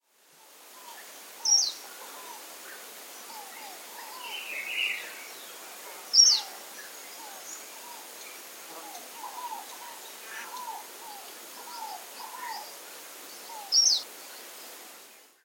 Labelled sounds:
Southern Scrub Flycatcher (Sublegatus modestus)
- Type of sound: call
- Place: Inajá, State of Paraná, Brazil
- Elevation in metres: 280
- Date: 2022-04-19 12:30